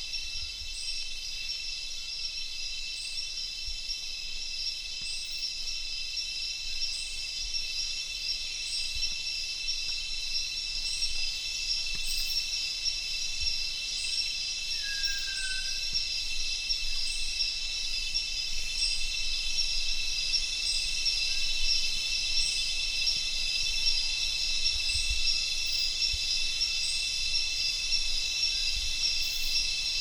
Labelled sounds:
Blyth's Frogmouth (Batrachostomus affinis)
- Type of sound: call